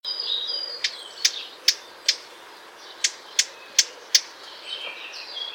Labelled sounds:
Eurasian Blackcap (Sylvia atricapilla)
- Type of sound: call
- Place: Geel, Antwerpen, Vlaanderen, Belgium
- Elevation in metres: 20
- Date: 2020-04-27 13:40